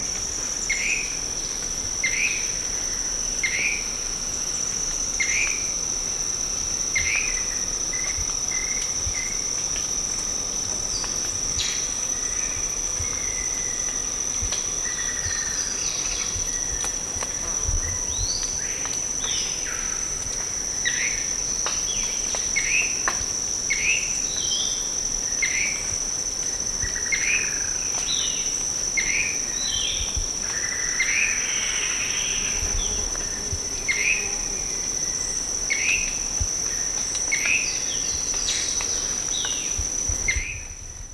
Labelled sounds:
Snow-capped Manakin (Lepidothrix nattereri)
- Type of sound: call
- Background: Screaming Piha (Lipaugus vociferans)
- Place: Noel Kempff Mercado National Park, Huanchaca Dos, Bolivia
- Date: 2002-11-08 06:43
- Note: Distance to mike: 20 m. series of calls, male. Habitat: Evergreen lowland forest, Gallery forest. Ref: NKM06A215